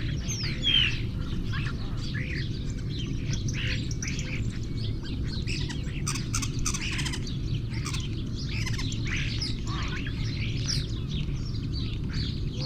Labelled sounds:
Common Starling (Sturnus vulgaris)